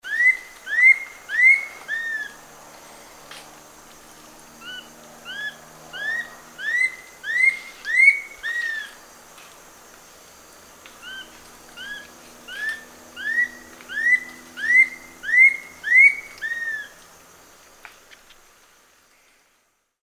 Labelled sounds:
White-eyed Attila (Attila bolivianus)
- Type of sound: canto
- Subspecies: nattereri
- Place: Ramal do Boliviano, Brazil
- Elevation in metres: 160
- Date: 2018-07-20 17:50